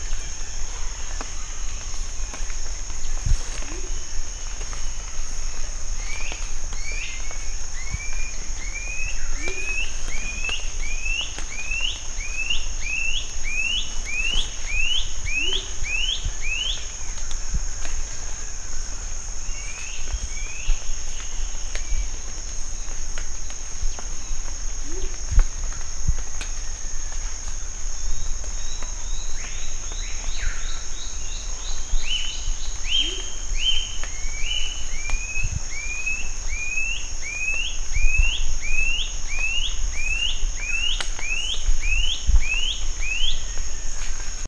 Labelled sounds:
Grey Antwren (Myrmotherula menetriesii)
- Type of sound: song